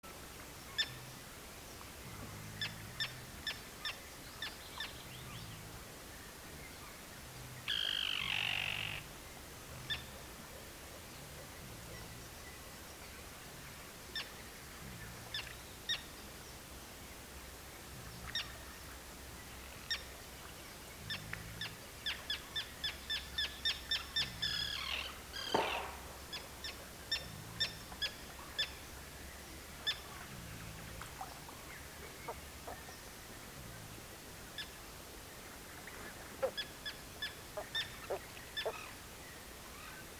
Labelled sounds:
Common Tern (Sterna hirundo)
- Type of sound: flight call
- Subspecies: hirundo
- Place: Vorotynsky District, Nizhny Novgorod Oblast, Russian Federation
- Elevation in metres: 60
- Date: 2018-05-12 08:30